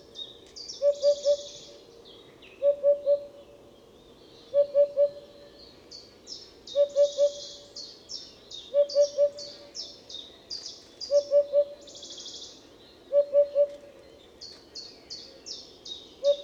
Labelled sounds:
Eurasian Hoopoe (Upupa epops)